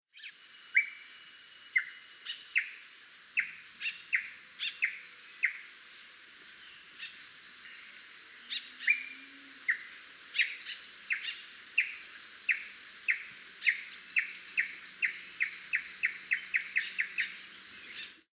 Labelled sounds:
Black-striped Sparrow (Arremonops conirostris)
- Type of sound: song
- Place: Esquinas lodge, Piedras Blancas NP, Puntarenas, Costa Rica
- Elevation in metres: 100
- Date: 2010-03-19 16:05
- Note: (Background: Cherrie's Tanager)